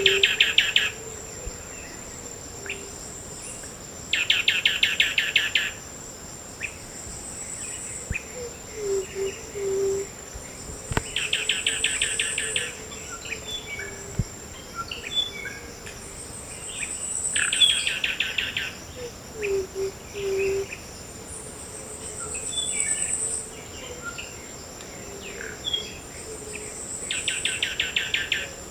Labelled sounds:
Cozumel Vireo (Vireo bairdi)
- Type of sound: call